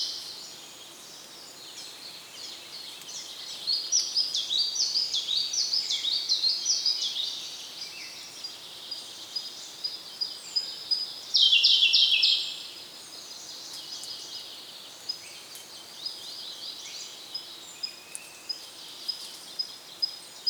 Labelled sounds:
Common Chiffchaff (Phylloscopus collybita)
- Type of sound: song